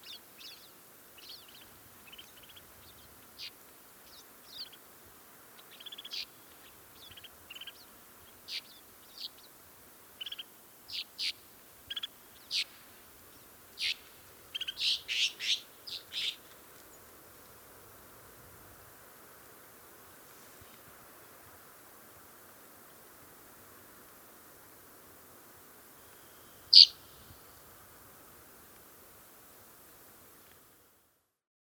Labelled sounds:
Snow Bunting (Plectrophenax nivalis)
- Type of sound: flight call